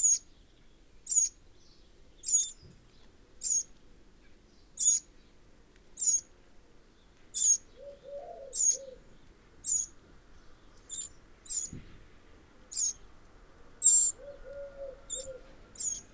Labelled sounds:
Eurasian Wren (Troglodytes troglodytes)
- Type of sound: call